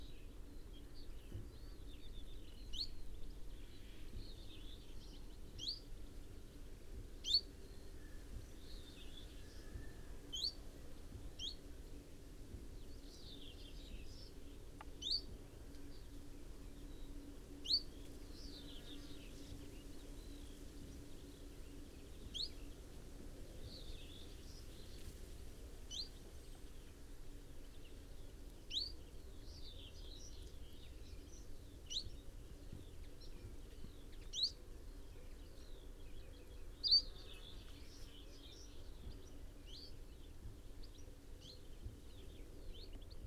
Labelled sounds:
Willow Warbler (Phylloscopus trochilus)
- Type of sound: call
- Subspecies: trochilus
- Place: Ryedale District, (near Helperthorpe), North Yorkshire, England, United Kingdom
- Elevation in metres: 90
- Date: 2020-07-11 08:11